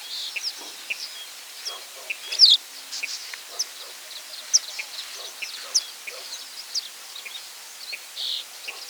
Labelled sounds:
Western Yellow Wagtail (Motacilla flava)
- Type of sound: alarm call, flight call, nocturnal flight call, plik call
- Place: Saint-Joachim, Loire-Atlantique, Pays de la Loire, France
- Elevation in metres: 0
- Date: 2019-06-09 00:30